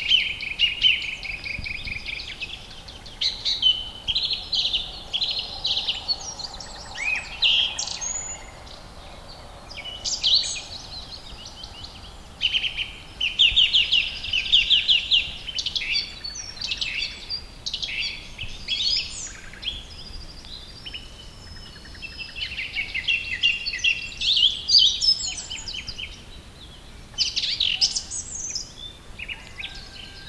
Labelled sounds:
Song Thrush (Turdus philomelos)
- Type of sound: song